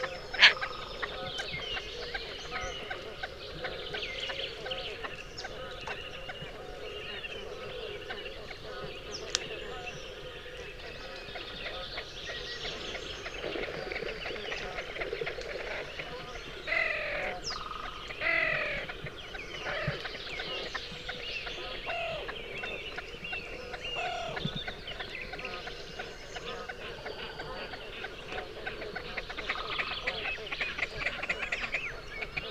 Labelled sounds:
Great Crested Grebe (Podiceps cristatus)
- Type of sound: song